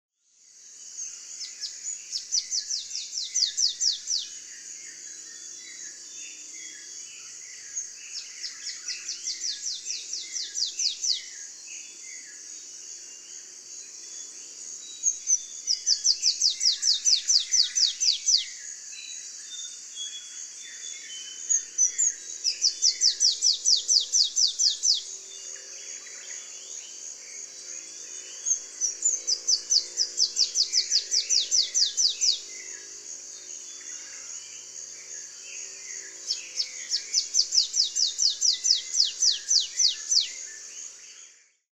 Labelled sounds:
Collared Sunbird (Hedydipna collaris)
- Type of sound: song
- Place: Kombo East, West Coast Region, Gambia
- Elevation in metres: 20
- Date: 2018-06-26 06:30